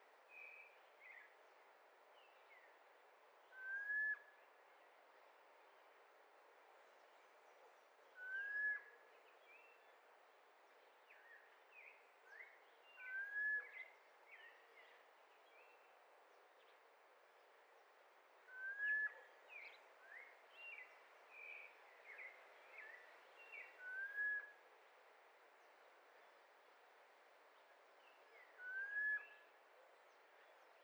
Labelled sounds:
Lesser Ground Cuckoo (Morococcyx erythropygus)
- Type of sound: call